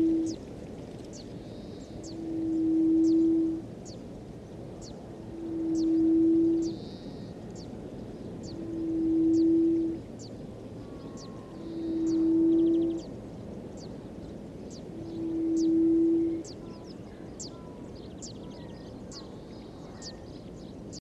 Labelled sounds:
Common Buttonquail (Turnix sylvaticus)
- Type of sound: song